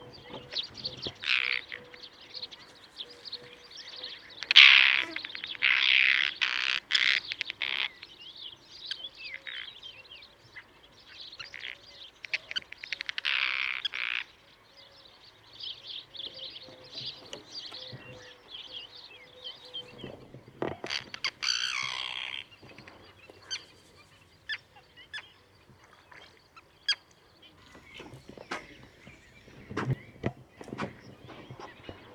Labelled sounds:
Common Tern (Sterna hirundo)
- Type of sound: call, flight call
- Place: Vauvert, Gard, Occitanie, France
- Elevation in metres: 0
- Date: 2017-07-22 06:30